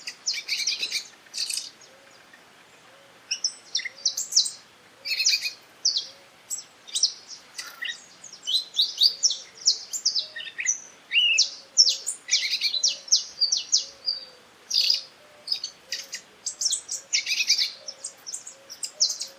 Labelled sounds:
Violaceous Euphonia (Euphonia violacea)
- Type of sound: song